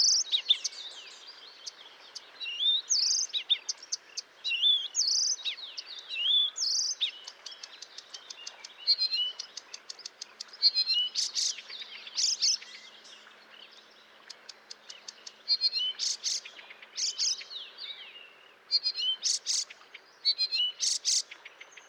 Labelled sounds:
Blyth's Reed Warbler (Acrocephalus dumetorum)
- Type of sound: song